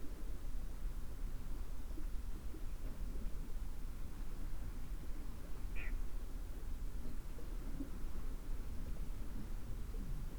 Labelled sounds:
Least Bittern (Ixobrychus exilis)
- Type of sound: nocturnal flight call
- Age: adult
- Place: Municipality Of Leamington (near Wheatley), Essex County, Ontario, Canada
- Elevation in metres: 180
- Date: 2023-05-16 00:35